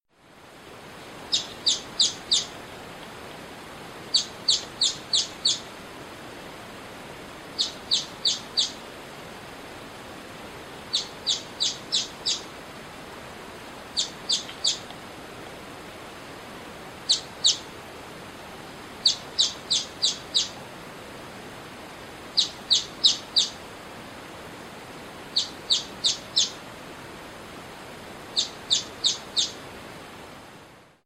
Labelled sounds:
Streak-capped Treehunter (Thripadectes virgaticeps)
- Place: Vereda Campamento, Santuario, Risaralda, Colombia
- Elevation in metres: 2400
- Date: 2020-09-05 11:30